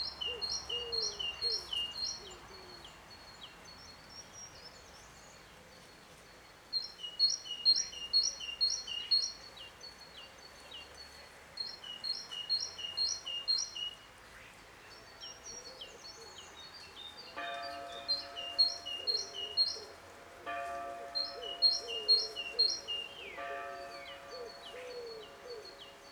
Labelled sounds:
Great Tit (Parus major)
- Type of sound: song